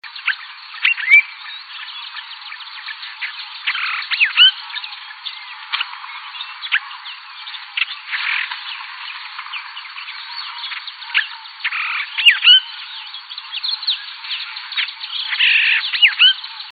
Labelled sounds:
Red-winged Pytilia (Pytilia phoenicoptera)
- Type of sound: song
- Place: Bugungu Airstrip, Murchinson Falls National Park, Uganda
- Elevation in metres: 800
- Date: 2011-07-07
- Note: Calling from the top of a tall tree with a dead crown at Bugungu Airstrip, Murchinson Falls NP on the South bank of the Nile